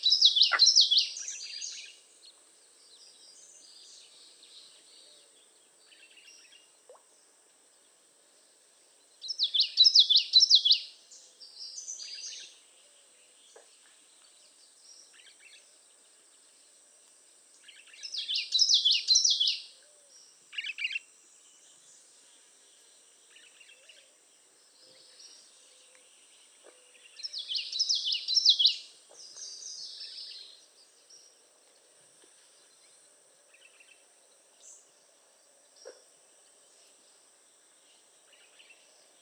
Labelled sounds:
American Yellow Warbler (Setophaga aestiva)
- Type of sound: song